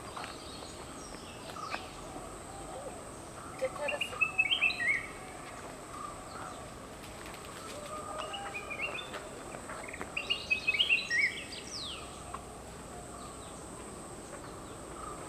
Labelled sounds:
Flame-throated Bulbul (Rubigula gularis)
- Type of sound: call